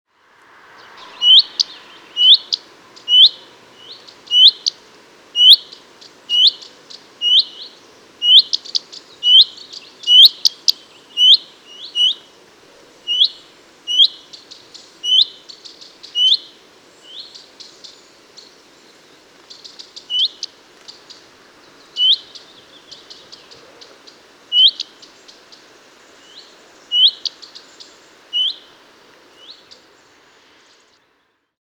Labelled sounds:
Common Redstart (Phoenicurus phoenicurus)
- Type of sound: alarm call
- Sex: female, male
- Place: Källedalen, Fröstorp, Tibro, Västergötland, Sweden
- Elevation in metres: 140
- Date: 2013-06-16 12:48
- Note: Female is with the smacking call and male with no smacking